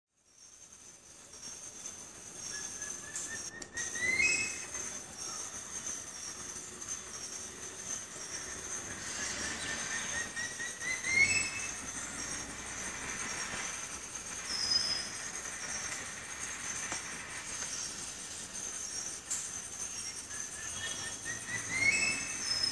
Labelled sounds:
Changeable Hawk-Eagle (Nisaetus cirrhatus)
- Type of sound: call
- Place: Rayamangalam, Ernakulam, Kerala, India
- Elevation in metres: 40
- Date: 2014-04-05 18:00
- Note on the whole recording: Recording from Iringole Kavu (Sacred grove). The bird is regular inhabitant for the past several years in one of the tall trees in the small patch of 10 acres of forest well within human habitation